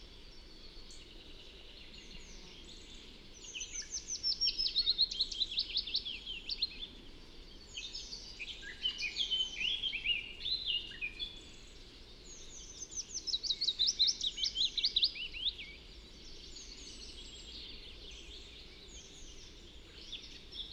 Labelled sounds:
Eurasian Blackcap (Sylvia atricapilla)
- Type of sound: song